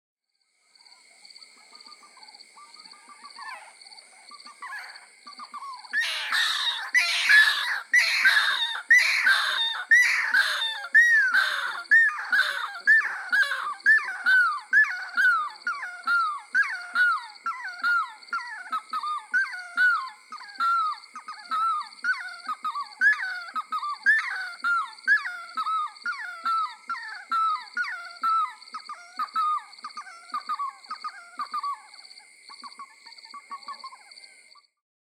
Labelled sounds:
Pale-vented Bush-hen (Amaurornis moluccana)
- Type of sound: song
- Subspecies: ruficrissa
- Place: Julatten, Mareeba Shire, Queensland, Australia
- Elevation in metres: 460
- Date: 2020-01-15 18:30